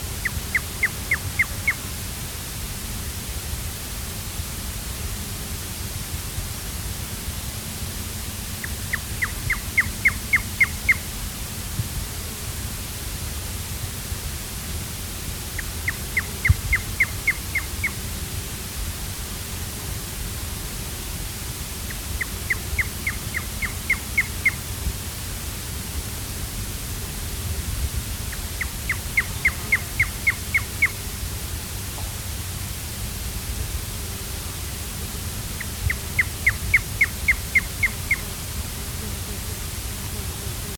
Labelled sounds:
Sandy Gallito (Teledromas fuscus)
- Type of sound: song